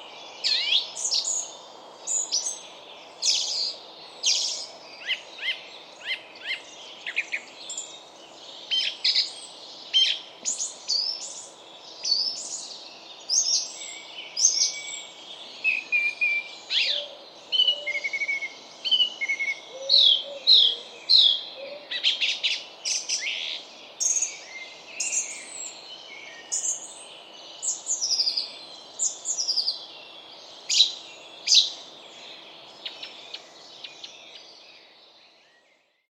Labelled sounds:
Song Thrush (Turdus philomelos)
- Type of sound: song